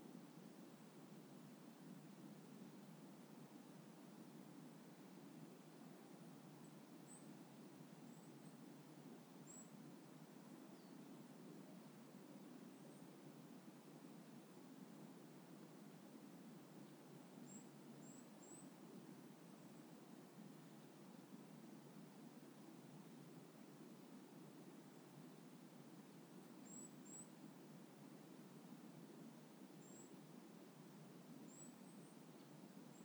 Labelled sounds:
Goldcrest (Regulus regulus)
- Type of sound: call